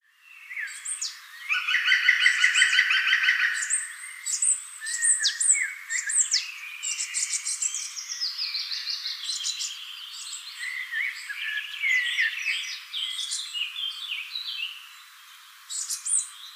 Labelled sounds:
European Green Woodpecker (Picus viridis)
- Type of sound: call
- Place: Germany Osterrade, Dithmarschen, Schleswig-Holstein, Germany
- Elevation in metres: 8
- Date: 2008-05-08